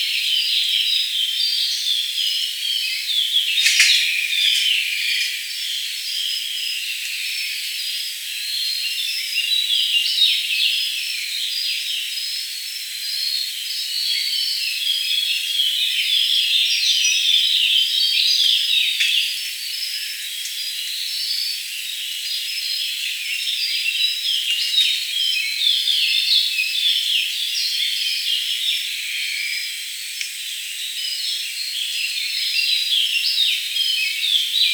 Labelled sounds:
Pemba Sunbird (Cinnyris pembae)
- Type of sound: song